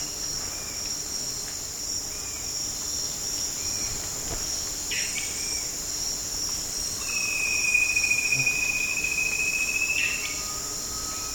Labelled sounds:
Rufous-capped Antthrush (Formicarius colma)